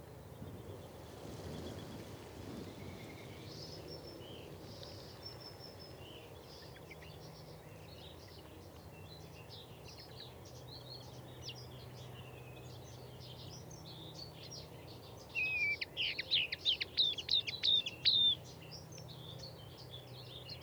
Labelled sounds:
Marsh Warbler (Acrocephalus palustris)
- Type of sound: song